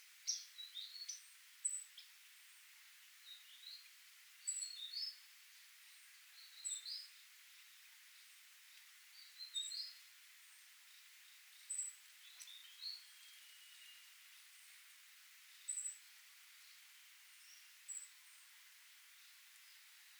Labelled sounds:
Ferruginous Flycatcher (Muscicapa ferruginea)
- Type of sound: call